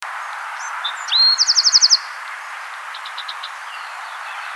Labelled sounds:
Bewick's Wren (Thryomanes bewickii)
- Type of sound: song
- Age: adult
- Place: Willamette Bluff, North Portland, Multnomah County, Oregon, United States
- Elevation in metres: 50
- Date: 2019-05-03 14:44
- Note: Recording amplified. High pass filter used